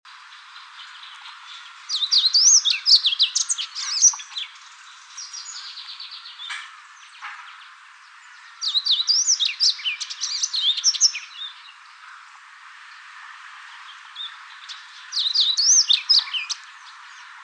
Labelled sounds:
Streaky Seedeater (Crithagra striolata)
- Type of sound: song
- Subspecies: striolata
- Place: Langata, Nairobi, Kenya
- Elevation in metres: 1810
- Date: 2014-10-30 07:30